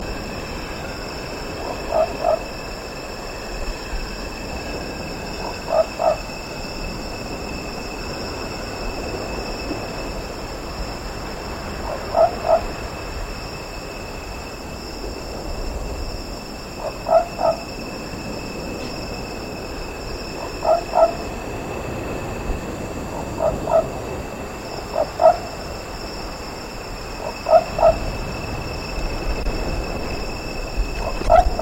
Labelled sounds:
Christmas Boobook (Ninox natalis)
- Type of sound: song
- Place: Christmas Island, Australia
- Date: 1999-05-13
- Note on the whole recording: Previously published on AVoCet as AV5343. Certainty: 100%. ID determined by: not specifically indicated; recordist normally sees birds recorded and indicates if any question. very clear, calm night GPS: GeoHack